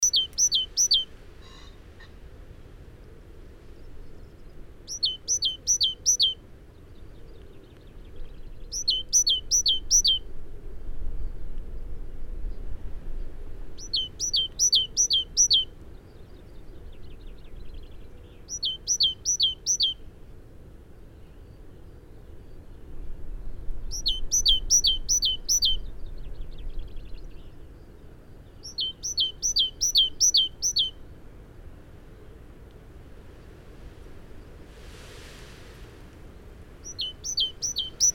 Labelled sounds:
Great Tit (Parus major)
- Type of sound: call, song
- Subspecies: newtoni
- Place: Ryedale District (near Helperthorpe), North Yorkshire, England, United Kingdom
- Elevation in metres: 80
- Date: 2018-04-26 04:30